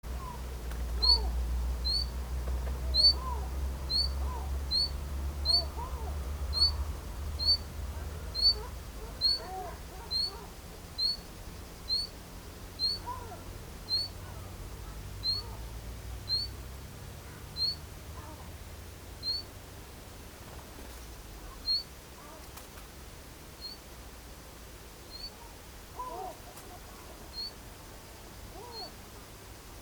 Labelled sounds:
Common Nightingale (Luscinia megarhynchos)
- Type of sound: alarm call
- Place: Alushta, Russian Federation
- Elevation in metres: 160
- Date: 2016-08-05 18:00